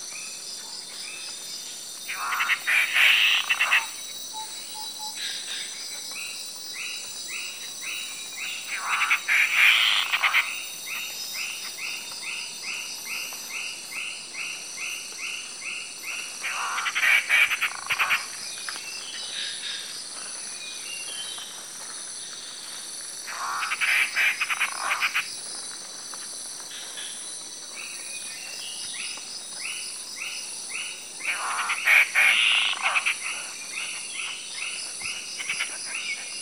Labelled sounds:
Fluffy-backed Tit-Babbler (Macronus ptilosus)
- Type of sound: call